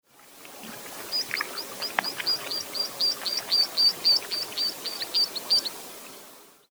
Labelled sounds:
Three-banded Plover (Charadrius tricollaris)
- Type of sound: call
- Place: Bushwillow Estate, Vaalkop Dam Nature Reserve, near Beestekraal, North West, South Africa
- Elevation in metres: 1000
- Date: 2015-12-23 20:00